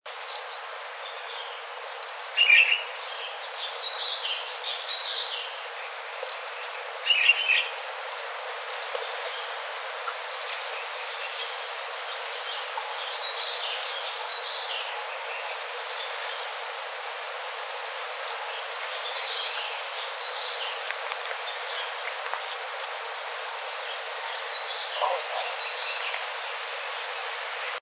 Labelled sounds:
Black-throated Bushtit (Aegithalos concinnus)
- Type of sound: call
- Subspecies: pulchellus
- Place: track to Yay Ayekan reservoir, near Kalaw, Myanmar
- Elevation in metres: 1500
- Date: 2018-04-11 17:00